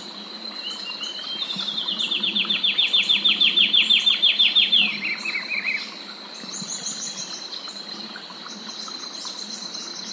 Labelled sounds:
Riverbank Warbler (Myiothlypis rivularis)
- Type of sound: song
- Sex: male
- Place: 6km north of Perequê, RJ, Brazil
- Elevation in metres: 20
- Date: 2016-08-31 06:00